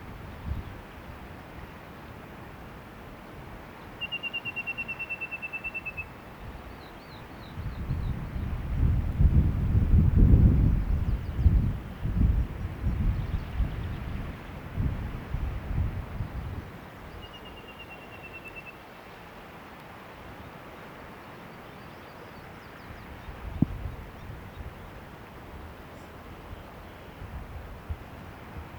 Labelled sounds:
Baltimore Oriole (Icterus galbula)
- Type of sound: song
- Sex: male
- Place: Cut Bank, Glacier County, Montana, United States
- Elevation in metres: 1100
- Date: 2016-06-10 16:24
- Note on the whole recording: Recording amplified. Twitter call given by a male from various high perches. Acted like it was singing. Recorded with a ZOOM Handy H5 with the SSH-6 shotgun mic. Same bird as XC335644, came in much closer for this recording